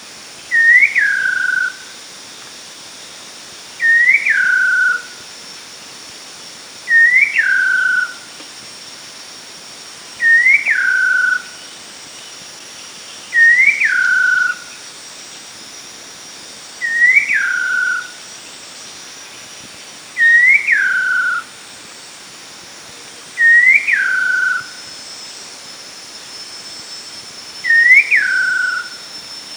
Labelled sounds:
Large Wren-Babbler (Turdinus macrodactylus)
- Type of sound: song
- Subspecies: macrodactylus
- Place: Weg am Sungai Tahan, nach N, Taman Negara, Jerantut District (near Kuala Tahan), Pahang, Malaysia
- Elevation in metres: 90
- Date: 1984-04-28 13:45
- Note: One close to ground and in understorey, at forest edge along Tahan River